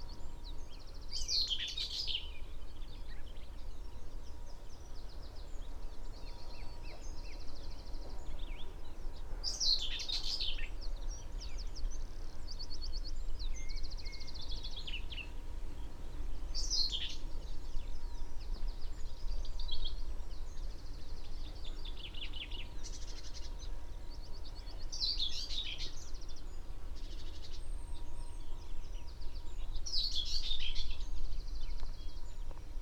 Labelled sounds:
Common Whitethroat (Curruca communis)
- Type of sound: song